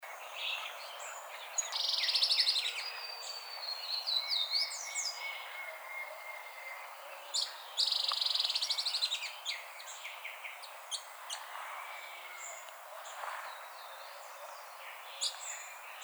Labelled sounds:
Southern Bristle Tyrant (Pogonotriccus eximius)
- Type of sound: call, song
- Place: Cantareira park entrance, Sao Paulo state, Brazil
- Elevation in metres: 870
- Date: 2007-10-17 07:55
- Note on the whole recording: Response to playback. Part of a foraging flock. Between 10-14m in vine-tangled forest along gully with more humid vegetation. Speed of recorder was not stable